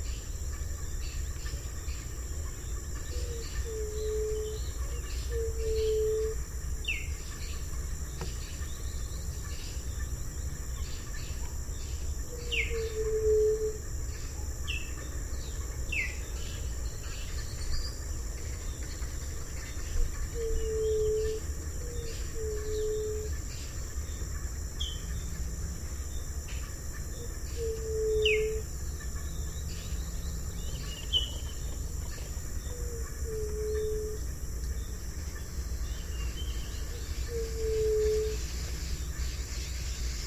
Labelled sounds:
White-tipped Dove (Leptotila verreauxi)
- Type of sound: song